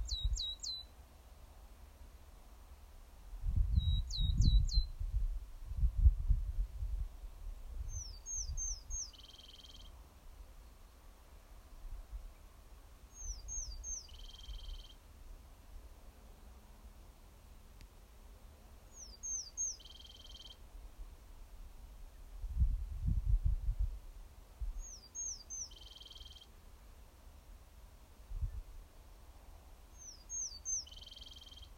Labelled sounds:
Willow Tit (Poecile montanus)
- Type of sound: song